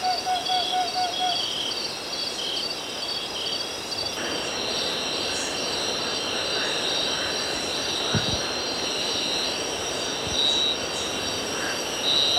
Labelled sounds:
Rufescent Screech Owl (Megascops ingens)
- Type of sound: song